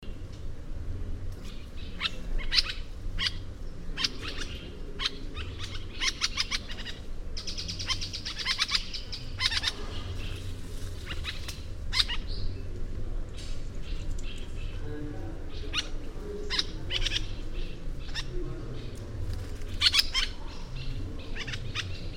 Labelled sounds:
Dark-capped Bulbul (Pycnonotus tricolor)
- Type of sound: call
- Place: Soi Safari Lodge, Lake Baringo, Baringo County, Kenya
- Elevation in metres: 1000
- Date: 2022-11-13 10:00